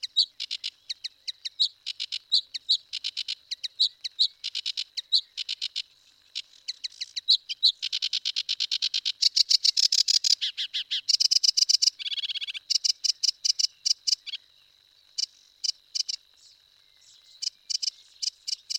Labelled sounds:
Sedge Warbler (Acrocephalus schoenobaenus)
- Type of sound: song